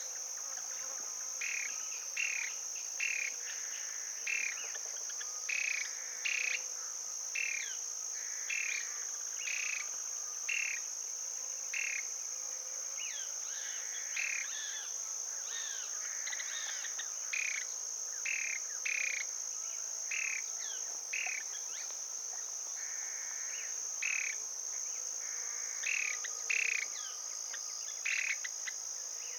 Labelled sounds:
Yellow Tyrannulet (Capsiempis flaveola)
- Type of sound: call
- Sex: female, male
- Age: adult
- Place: San Ramon (near San Ramón), Mamore, Beni Department, Bolivia
- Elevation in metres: 140
- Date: 2022-04-16 8:03
- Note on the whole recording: natural contact calls between at least two birds